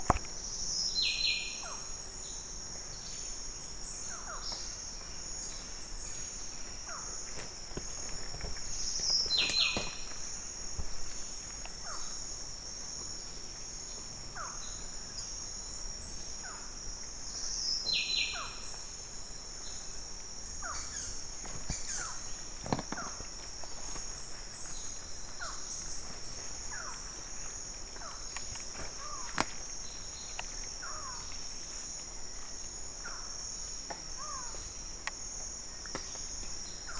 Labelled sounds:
White-shouldered Antshrike (Thamnophilus aethiops)
- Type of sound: call, soft bark
- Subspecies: aethiops
- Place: Rio Bigal Biological Reserve, Orellana, Ecuador
- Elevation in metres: 950
- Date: 2017-12-04 10:30